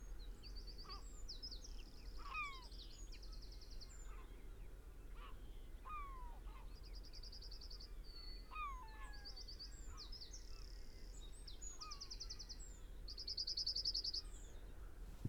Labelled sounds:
European Herring Gull (Larus argentatus)
- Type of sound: call, flight call
- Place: Ryedale District (near West Heslerton), North Yorkshire, England, United Kingdom
- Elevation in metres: 170
- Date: 2017-04-17 07:53